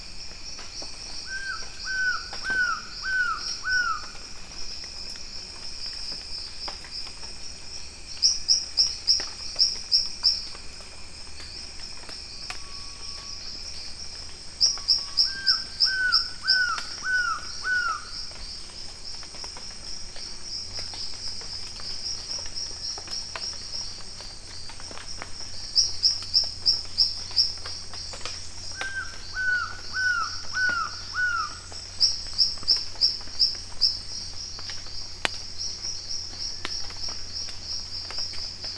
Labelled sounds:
Black-throated Trogon (Trogon rufus)
- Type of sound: song
- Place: Puesto Militar de Abuna, Pando, BO, Bolivia
- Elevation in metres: 150
- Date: 2005-11-08 06:58
- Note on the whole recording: track T354. Habitat: Lightly logged, medium stature forest. Weather: Overcast. Perch height: 10m. Distance to observer: 10m. Id-ed by: Voice+sight. Sex of main vocalizer: M. Number vocalizing: 1